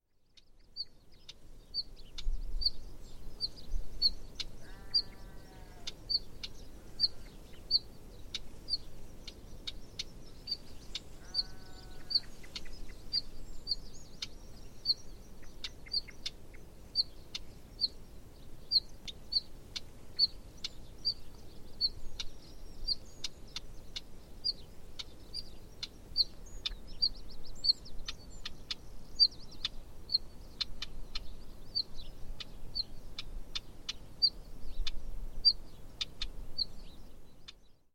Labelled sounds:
Northern Wheatear (Oenanthe oenanthe)
- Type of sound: alarm call
- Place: Inishbofin harbour, Galway, Ireland
- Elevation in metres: 10
- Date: 2015-06-12 07:00
- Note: Alarm call from an adult female Wheatear whose young were nearby. The young were fledged and could fly, although the plumage of their fore-parts still consisted of spotty juvenile feathers. By calling in this way, adult Wheatears are linking picture with sound. The adult decides what constitutes a threat and then flags up the danger by agitated behaviour and alarm calls. So, like all Homo sapiens, I was 'getting the treatment' and being branded for life as dangerous. The message is for the benefit of the young Wheatears that will then remember not to approach people. Pretty galling, really. Sheep and cattle - both in the same field as the adult Wheatear - got no such haranguing. The call is bi-parted: a combination of a chacking sound and a whistle. The chack is designed to draw attention to the caller's location; the whistle is (apparently) designed to be harder to pin down (and would be without the associated chack) but is more far-travelling and intended for the ears of the juveniles. Hence, when Wheatears utter alarm calls before they have young, just the chack note is used. Well, I think that is correct!